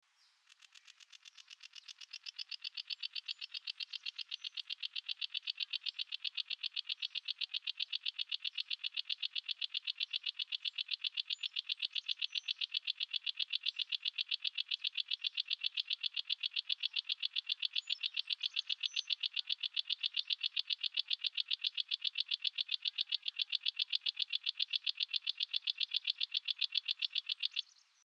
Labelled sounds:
Brown Bush Warbler (Locustella luteoventris)
- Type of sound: song
- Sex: male
- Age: adult
- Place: Hubei Province Shen Nongjia NR, China
- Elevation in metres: 1900
- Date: 2021-05-16 07:06